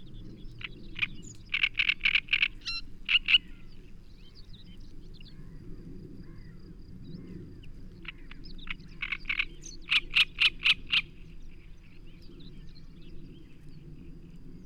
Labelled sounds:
Great Reed Warbler (Acrocephalus arundinaceus)
- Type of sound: song